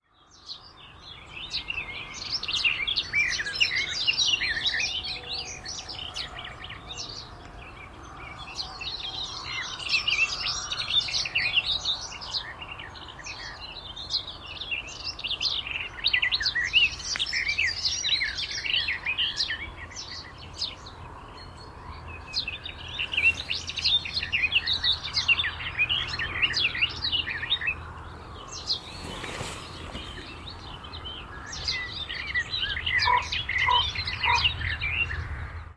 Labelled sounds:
Garden Warbler (Sylvia borin)
- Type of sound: song
- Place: Berlin, Berlin, Germany
- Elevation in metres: 70
- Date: 2013-05-01 00:00